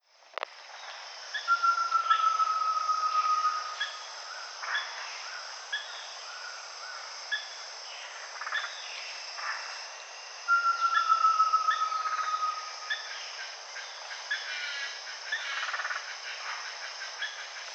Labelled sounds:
Amazonian Pygmy Owl (Glaucidium hardyi)
- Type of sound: song
- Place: Madre de Dios, CICRA-Los Amigos Research Station, Peru
- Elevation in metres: 280
- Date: 2010-08-21
- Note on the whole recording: midstory of lowland tropical forest; Field Number: JRS 072